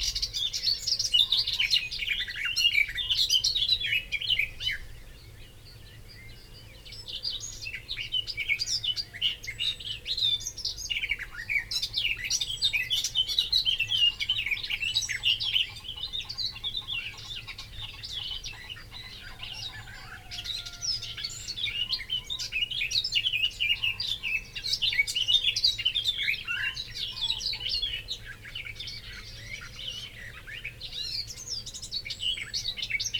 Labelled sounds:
Garden Warbler (Sylvia borin)
- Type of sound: song